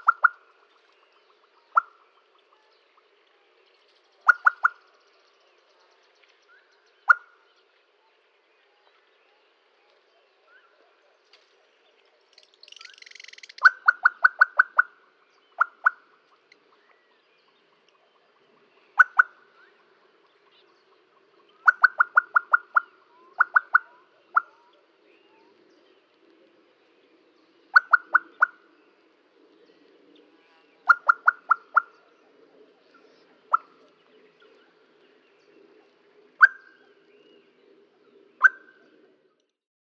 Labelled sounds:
Moustached Turca (Pteroptochos megapodius)